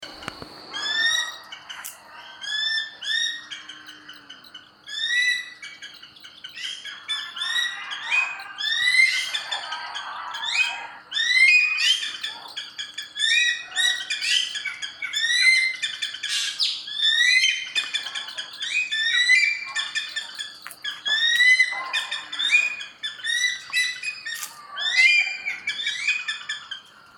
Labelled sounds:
Changeable Hawk-Eagle (Nisaetus cirrhatus)
- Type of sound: call
- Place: Dehradun, Dehradun, Uttarakhand, India
- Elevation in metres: 600
- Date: 2014-10-31 18:00